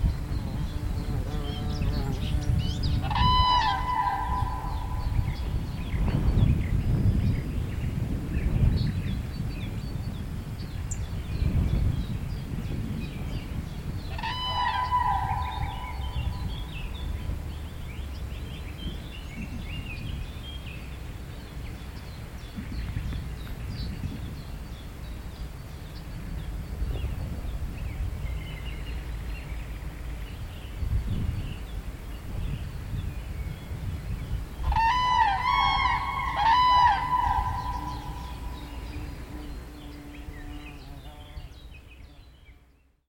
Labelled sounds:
Common Crane (Grus grus)
- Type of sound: song